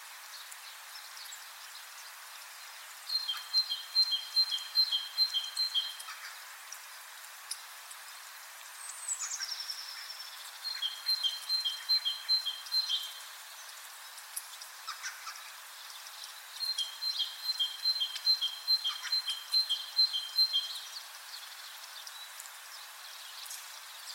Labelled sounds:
Great Tit (Parus major)
- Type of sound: song